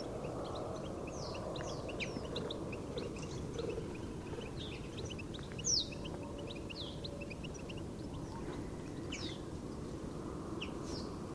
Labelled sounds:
European Goldfinch (Carduelis carduelis)
- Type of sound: call